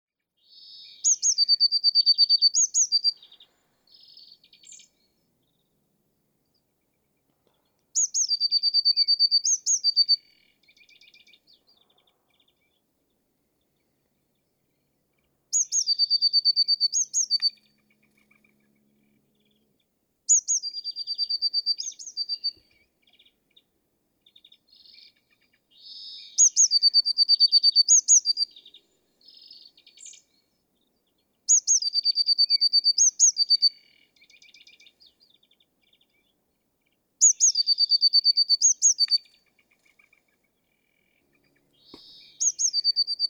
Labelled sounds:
Eurasian Blue Tit (Cyanistes caeruleus)
- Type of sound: song
- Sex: male
- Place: Furnes, Hosbjor, county of Hedmark, Norway
- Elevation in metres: 420
- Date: 2013-04-15 12:30